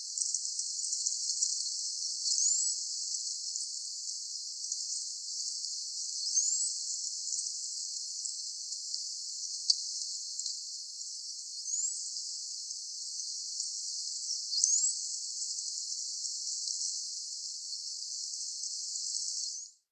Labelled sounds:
Rufous-backed Inca Finch (Incaspiza personata)